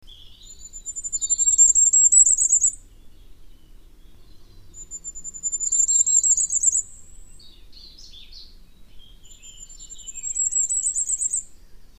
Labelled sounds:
Common Firecrest (Regulus ignicapilla)
- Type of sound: song
- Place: F34 - CAZEVIEILLE, Courtas, France
- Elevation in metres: 350
- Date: 2010-06-06